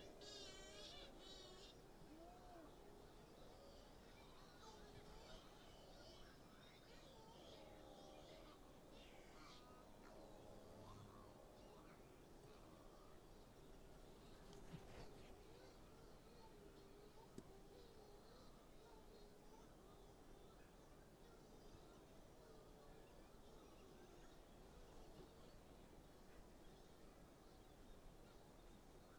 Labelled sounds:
Scopoli's Shearwater (Calonectris diomedea)